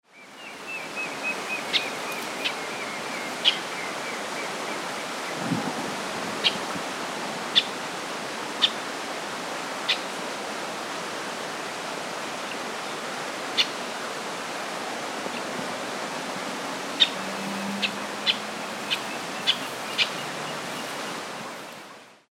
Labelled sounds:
Pacific Hornero (Furnarius cinnamomeus)
- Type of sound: call
- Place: Hoya de Loja, Quebrada El Salado, Ecuador
- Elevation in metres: 2000
- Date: 2016-07-12 06:30